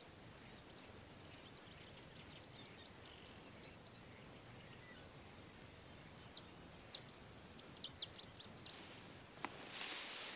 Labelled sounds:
Common Grasshopper Warbler (Locustella naevia)
- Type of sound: song